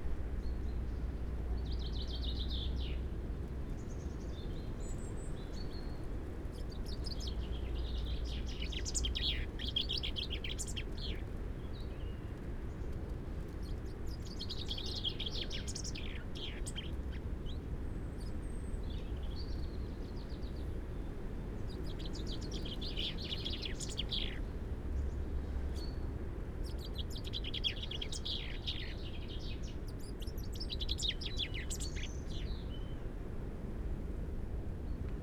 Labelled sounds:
Common Chaffinch (Fringilla coelebs)